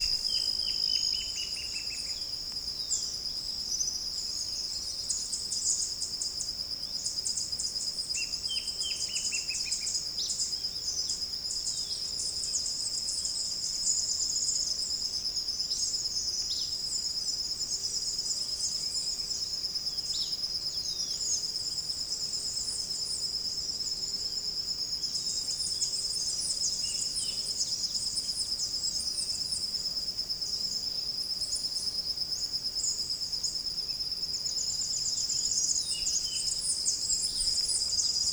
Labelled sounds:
Parker's Antbird (Cercomacroides parkeri)
- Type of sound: song
- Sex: male
- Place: Finca El Placer, El Rosario, Caldas, Colombia
- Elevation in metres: 1300
- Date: 2021-12-29 07:30
- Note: Singing from dense riparian strip dominated by Guadua bamboo